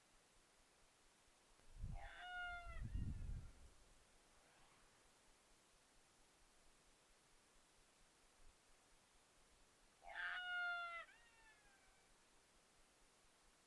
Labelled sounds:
Light-mantled Albatross (Phoebetria palpebrata)
- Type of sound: call
- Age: adult
- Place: Mayes, France
- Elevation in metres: 40
- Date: 2020-03-10 15:30